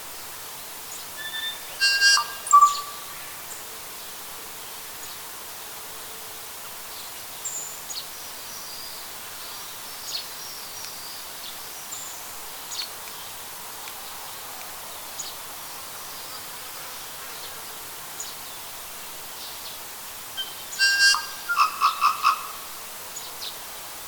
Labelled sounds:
Tui (Prosthemadera novaeseelandiae)
- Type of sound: song
- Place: Invercargill, Invercargill City, Southland, New Zealand
- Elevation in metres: 20
- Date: 2012-01-03 06:30
- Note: Tascam DR05 and Sennheiser ME66